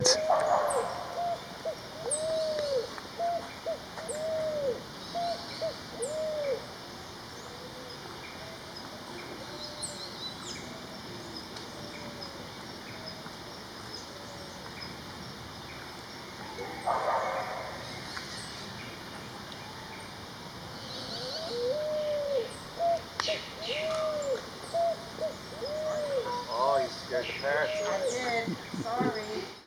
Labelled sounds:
Picazuro Pigeon (Patagioenas picazuro)
- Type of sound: song
- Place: Itororó Eco Lodge, Nova Friburgo, Rio de Janeiro, Brazil
- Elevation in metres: 1200
- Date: 2016-09-04 17:34